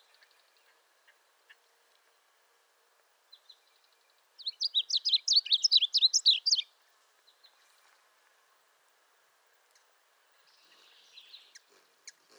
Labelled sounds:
Varied Bunting (Passerina versicolor)
- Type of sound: song